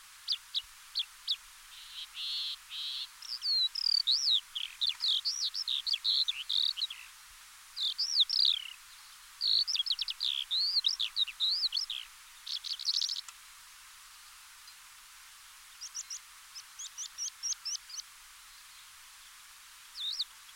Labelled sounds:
Calandra Lark (Melanocorypha calandra)
- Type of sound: song